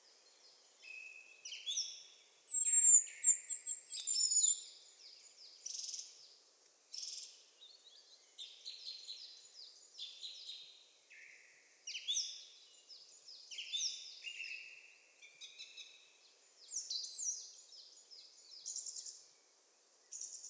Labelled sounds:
Hazel Grouse (Tetrastes bonasia)
- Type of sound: song
- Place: Grande-Rivière Château, Jura, Bourgogne-Franche-Comté, France
- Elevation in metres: 1100
- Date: 2021-04-05 07:00